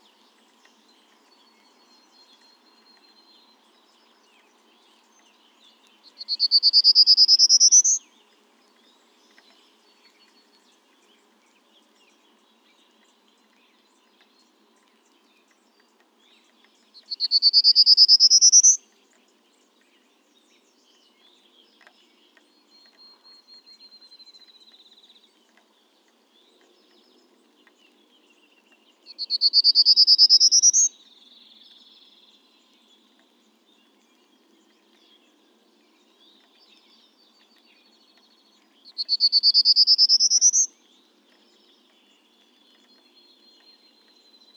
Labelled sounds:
Prairie Warbler (Setophaga discolor)
- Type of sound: song